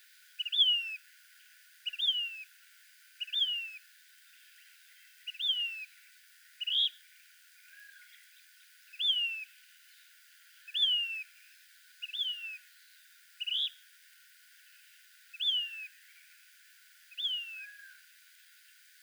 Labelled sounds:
Say's Phoebe (Sayornis saya)
- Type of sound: song